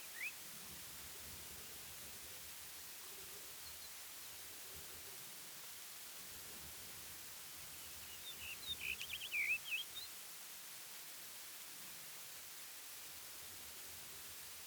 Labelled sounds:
Common Rock Thrush (Monticola saxatilis)